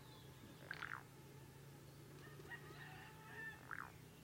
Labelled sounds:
Croaking Ground Dove (Columbina cruziana)
- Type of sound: song
- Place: Chao, Trujillo, Peru
- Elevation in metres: 50
- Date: 2015-06-14 08:00